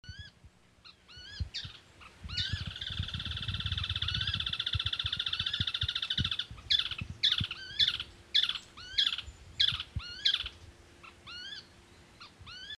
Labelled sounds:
Ash-colored Tapaculo (Myornis senilis)
- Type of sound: song
- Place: Fusagasuga, Vereda San Miguel, cerca al nacimiento del rio Chocho, Colombia
- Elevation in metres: 2510
- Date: 2006-12-14 07:45